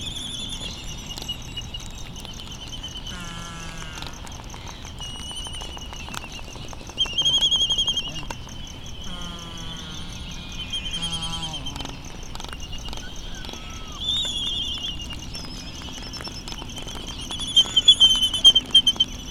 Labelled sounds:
Laysan Albatross (Phoebastria immutabilis)